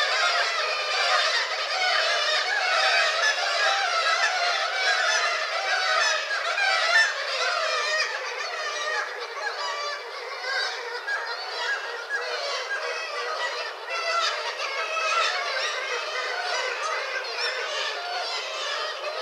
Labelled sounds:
Black-legged Kittiwake (Rissa tridactyla)